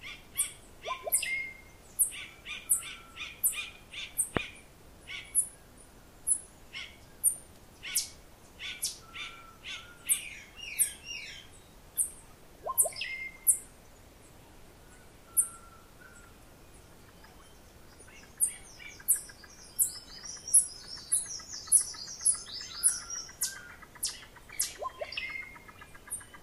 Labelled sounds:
Russet-backed Oropendola (Psarocolius angustifrons)
- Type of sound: call, song
- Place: Yanayacu Biol. Stat., Cosanga, Provincia de Napo, Ecuador
- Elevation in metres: 2100
- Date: 2009-11-08 06:30